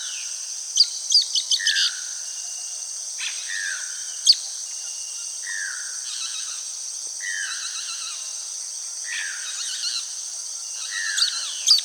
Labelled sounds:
Social Flycatcher (Myiozetetes similis)
- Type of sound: call
- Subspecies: similis
- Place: Sani Lodge, Sucumbíos, Ecuador
- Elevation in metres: 240
- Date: 2019-06-09 17:30